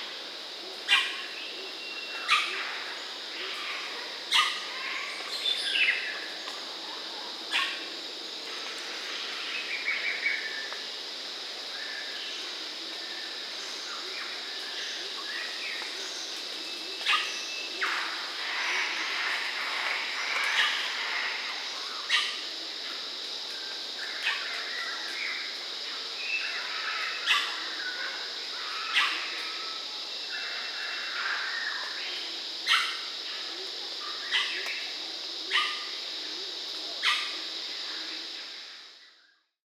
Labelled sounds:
Bower's Shrikethrush (Colluricincla boweri)
- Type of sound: call